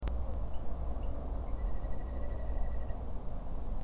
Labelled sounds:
Little Grebe (Tachybaptus ruficollis)
- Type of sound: nocturnal flight call
- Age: adult
- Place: Great Britain (near Severn Beach), South Gloucestershire, England, United Kingdom
- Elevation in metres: 10
- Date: 2020-04-03 21:19
- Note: Tascam DR05X, no modifications, bird not seen